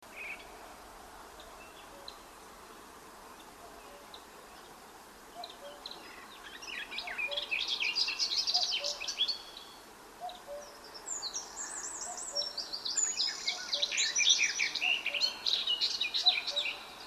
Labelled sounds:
Garden Warbler (Sylvia borin)
- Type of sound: song
- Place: Sendim, Montalegre, Vila Real, Portugal
- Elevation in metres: 1100
- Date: 2019-06-16 12:37